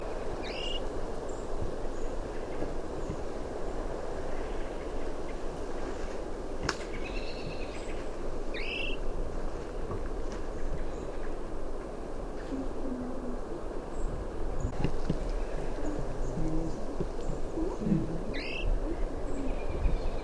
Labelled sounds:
Aztec Thrush (Ridgwayia pinicola)
- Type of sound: call
- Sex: male
- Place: SAn isidro Llano grande, Oaxaca, Mexico
- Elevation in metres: 3100
- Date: 2016-11-25 17:00
- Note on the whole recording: wildtronics mono amplified dr05 used of audacity